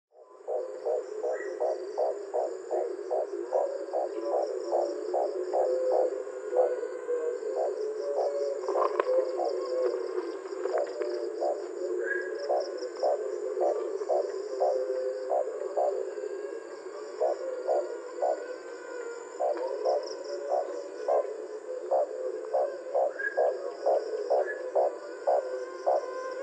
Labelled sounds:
Large-tailed Nightjar (Caprimulgus macrurus)
- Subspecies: bimaculatus